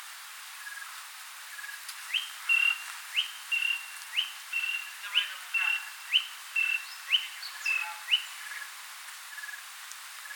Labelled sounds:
Greater Honeyguide (Indicator indicator)
- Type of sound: song
- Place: Coagri, Quinhámel, Biombo, Guinea-Bissau
- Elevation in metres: 10
- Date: 2019-03-10 14:00